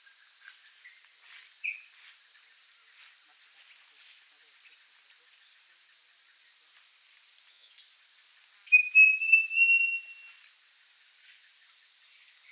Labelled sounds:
Scaly-breasted Illadopsis (Illadopsis albipectus)
- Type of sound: song